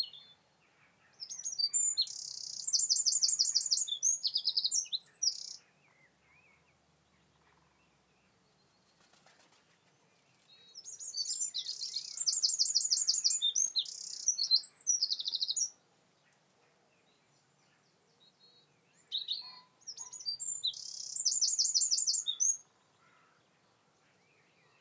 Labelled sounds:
Eurasian Wren (Troglodytes troglodytes)
- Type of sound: song